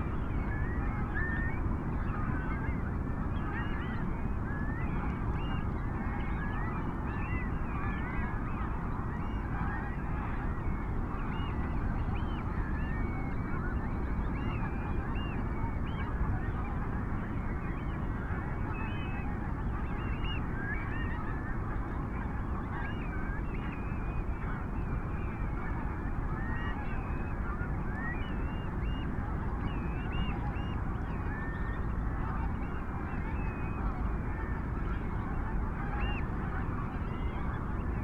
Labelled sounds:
Pink-footed Goose (Anser brachyrhynchus)